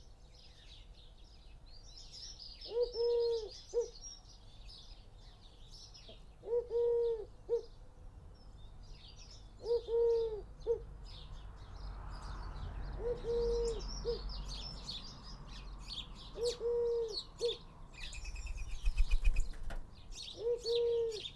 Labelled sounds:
Eurasian Collared Dove (Streptopelia decaocto)